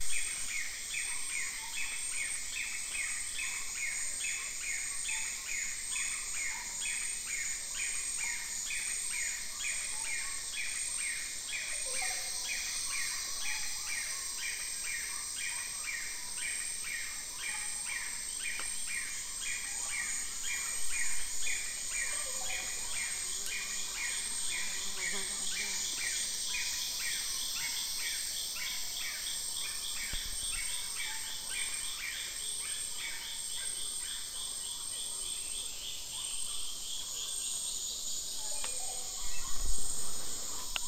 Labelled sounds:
Yellow-billed Nunbird (Monasa flavirostris)
- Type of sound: call
- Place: San Vicente, Orellana, Ecuador
- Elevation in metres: 220
- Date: 2014-07-30 17:00
- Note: Bosque estacionalmente inundado. Sotobosque dominado por Arecaceae